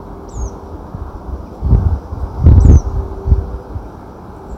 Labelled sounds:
Red-throated Pipit (Anthus cervinus)
- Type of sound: call, flight call
- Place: Linköping, Linköping Municipality, Östergötlands län, Sweden
- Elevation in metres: 40
- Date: 2021-10-02 09:00